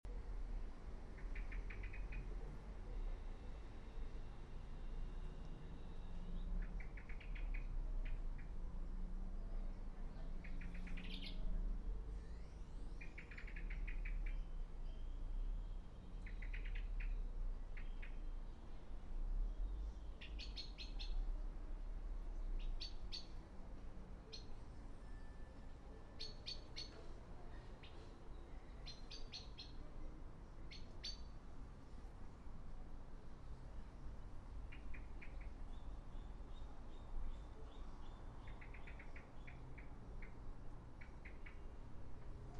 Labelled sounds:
Common Blackbird (Turdus merula)
- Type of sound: call
- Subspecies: merula
- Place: Norwich, United Kingdom
- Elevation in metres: 30
- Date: 2016-07-17 20:00
- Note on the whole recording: Calls from a fledged juvenile